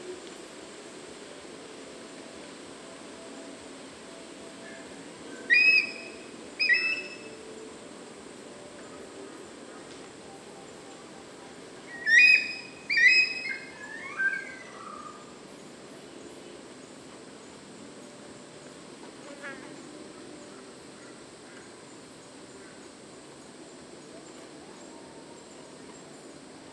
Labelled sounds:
Dusky Megapode (Megapodius freycinet)
- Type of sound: song